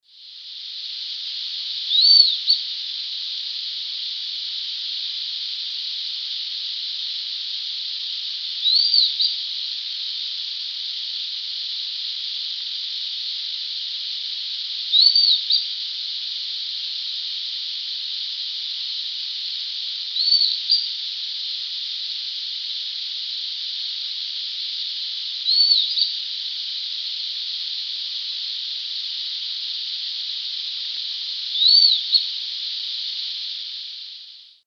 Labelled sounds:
Rufous-thighed Kite (Harpagus diodon)
- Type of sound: call
- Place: Pedro Juan Caballero, Amambay, Paraguay
- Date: 1992-02-13